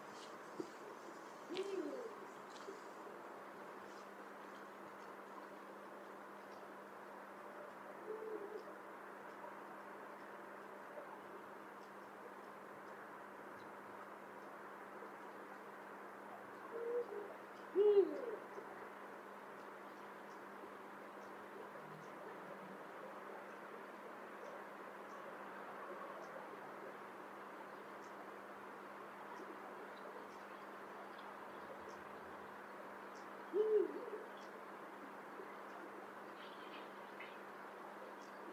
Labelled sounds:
Eurasian Eagle-Owl (Bubo bubo)